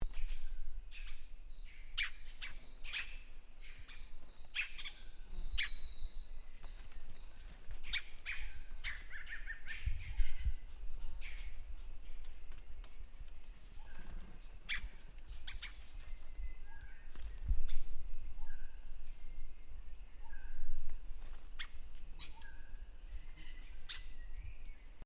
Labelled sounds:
Grey-headed Greenbul (Phyllastrephus poliocephalus)
- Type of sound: call
- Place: Rumpi Hills northwest of Dikome Balue, Cameroon
- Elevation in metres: 1400
- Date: 2015-03-21 08:00
- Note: Foraging group of Phyllastrephus poliocephalus in roadside scrub in submontane forest. Part of a mixed-species flock